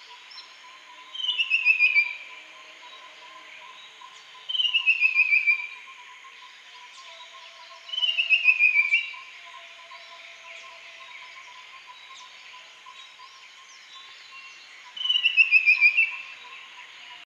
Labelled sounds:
Bocage's Bushshrike (Chlorophoneus bocagei)
- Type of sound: song